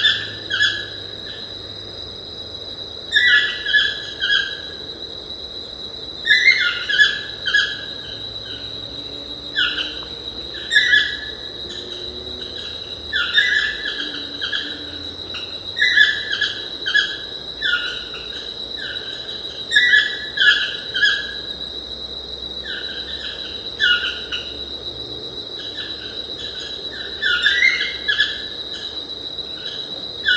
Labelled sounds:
Yellow-throated Toucan (Ramphastos ambiguus)
- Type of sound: song